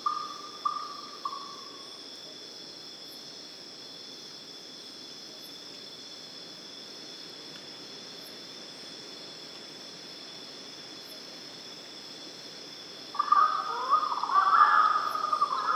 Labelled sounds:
Orange-footed Scrubfowl (Megapodius reinwardt)
- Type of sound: song